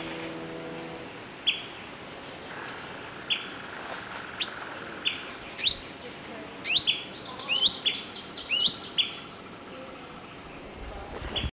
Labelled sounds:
Yellow-olive Flatbill (Tolmomyias sulphurescens)
- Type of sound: song